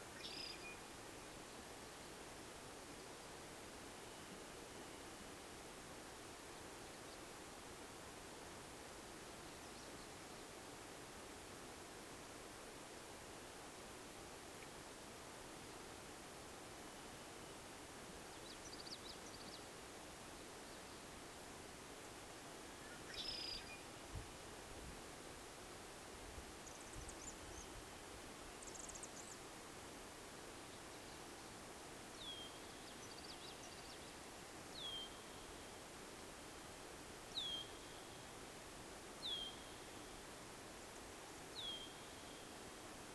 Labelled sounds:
Vaux's Swift (Chaetura vauxi)
- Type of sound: flight call